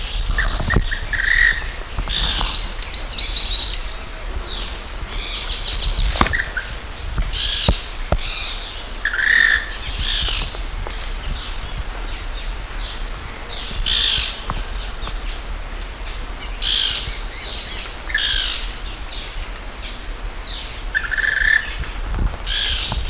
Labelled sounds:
Southern Bentbill (Oncostoma olivaceum)
- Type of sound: song
- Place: Canopy Tower, Panama
- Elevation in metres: 240
- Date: 2000-12-24